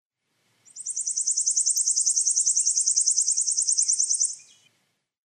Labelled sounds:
Chipping Sparrow (Spizella passerina)
- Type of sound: song
- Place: Syracuse, NY, United States
- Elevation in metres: 50
- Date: 2008-04-27